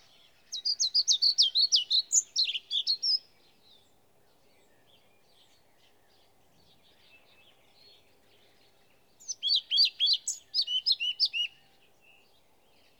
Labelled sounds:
European Pied Flycatcher (Ficedula hypoleuca)
- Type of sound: song